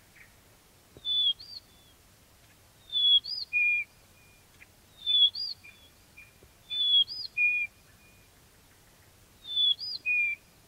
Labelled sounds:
Blyth's Reed Warbler (Acrocephalus dumetorum)